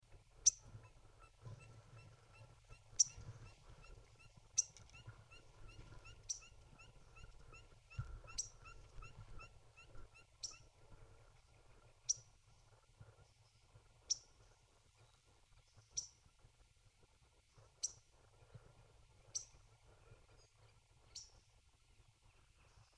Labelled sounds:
Rose-bellied Bunting (Passerina rositae)
- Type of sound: alarm call, call
- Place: Canal Principal, Juchitán de Zaragoza, Oaxaca, Mexico
- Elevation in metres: 70
- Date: 2021-12-18 08:00